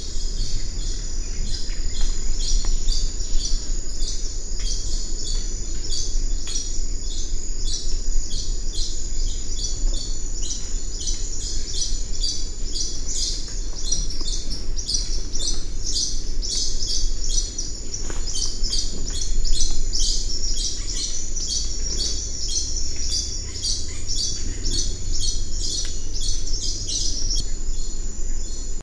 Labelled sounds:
Long-tailed Hermit (Phaethornis superciliosus)
- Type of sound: song